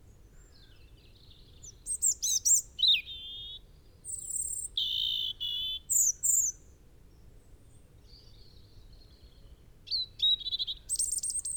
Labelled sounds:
European Robin (Erithacus rubecula)
- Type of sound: song